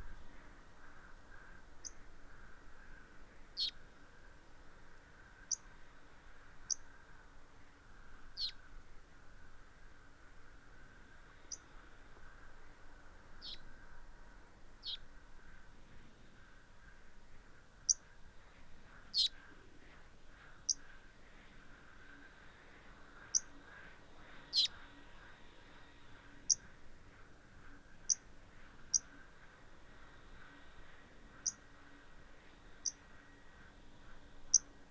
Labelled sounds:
Corn Bunting (Emberiza calandra)
- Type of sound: call